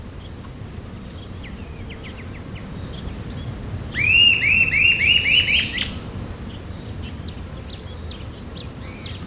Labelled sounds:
Red-billed Scythebill (Campylorhamphus trochilirostris)
- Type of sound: song
- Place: Victoria, Entre Ríos, Argentina
- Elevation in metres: 10
- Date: 2021-03-04 11:00
- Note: Uno de los registros mas australes de esta especie, que cada vez se esta haciendo mas común en el Delta del Rio Parana. El ejemplar estaba buscando su alimento en un monte de Salix humboldtiana, cuyos arboles no superaban los 10 metros. El lugar de la grabación era un fragmento de bosque secundario, con un sotobosque de más 1 metro de altura, crecido por las lluvias estivales. - One of the southernmost records of this species, which is becoming more and more common in the Parana River Delta. The specimen was looking for its food in a mount of Salix humboldtiana, whose trees did not exceed 10 meters. The place of the recording was a fragment of secondary forest, with an undergrowth of more than 1 meter in height, grown by the summer rains